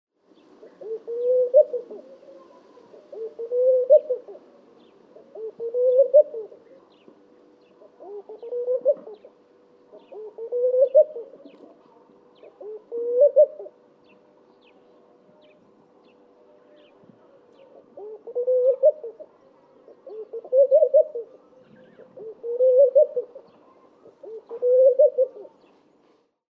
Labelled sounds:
Laughing Dove (Spilopelia senegalensis)
- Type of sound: song
- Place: Mopani area, Kruger National Park, Limpopo, South Africa
- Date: 2013-02-09 10:00